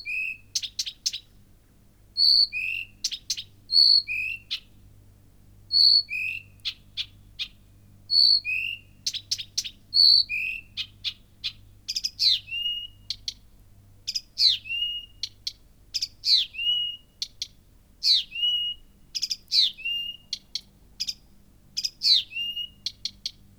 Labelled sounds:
Blyth's Reed Warbler (Acrocephalus dumetorum)